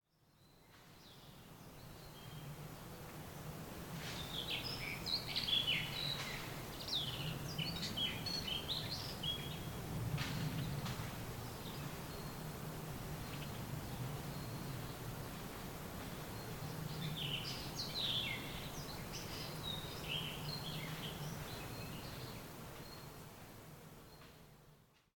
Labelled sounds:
Blue Rock Thrush (Monticola solitarius)
- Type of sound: song
- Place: Fara San Martino, Provincia di Chieti, Abruzzo, Italy
- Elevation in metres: 440
- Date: 2022-08-16 06:00
- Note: Singing among rooftops of the town of Fara